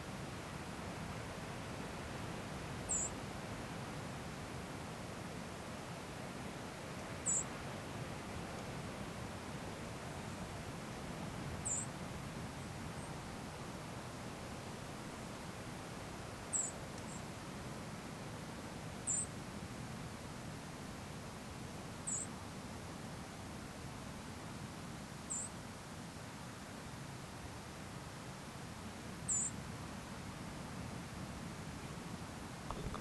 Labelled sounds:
White-throated Sparrow (Zonotrichia albicollis)
- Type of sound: call